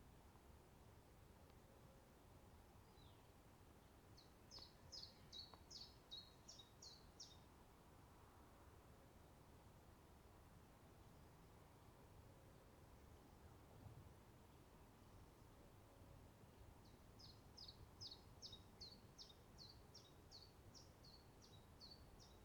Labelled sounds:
Common Chiffchaff (Phylloscopus collybita)